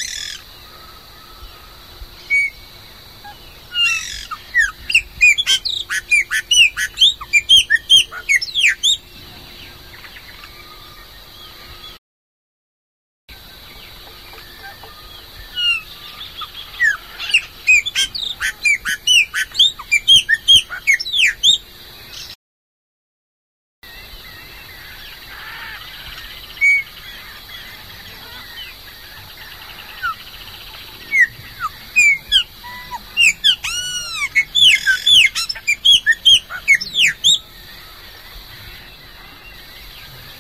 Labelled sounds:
Chopi Blackbird (Gnorimopsar chopi)
- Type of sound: song